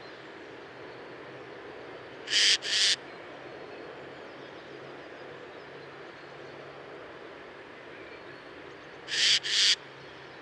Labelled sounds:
Eurasian Jay (Garrulus glandarius)
- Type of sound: call